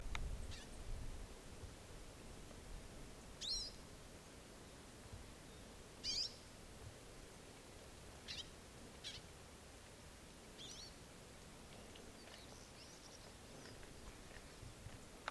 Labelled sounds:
Andean Siskin (Spinus spinescens)
- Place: Paramo Belmira, Colombia
- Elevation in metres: 3100
- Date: 2009-06-07 6:10